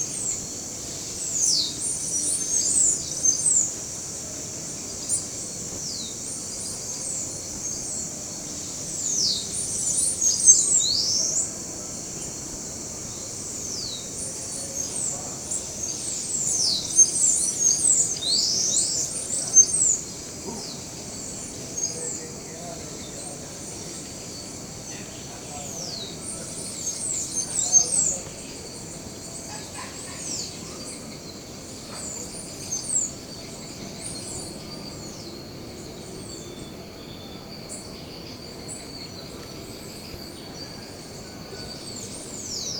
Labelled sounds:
Bananaquit (Coereba flaveola)
- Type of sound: song